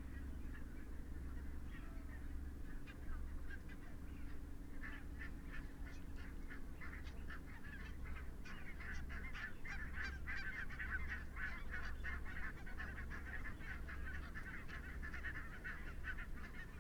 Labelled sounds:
Barnacle Goose (Branta leucopsis)